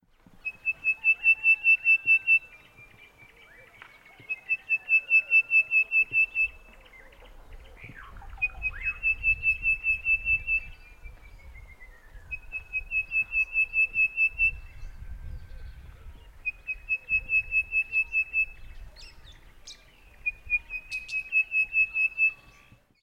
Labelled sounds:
Orange-breasted Bushshrike (Chlorophoneus sulfureopectus)
- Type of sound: song
- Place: Karatu, Arusha Region, Tanzania
- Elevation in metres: 1300
- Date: 2019-02-13 07:00
- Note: Calling from dense tree; not seen but appeared suddenly in response to playback before flying off without calling again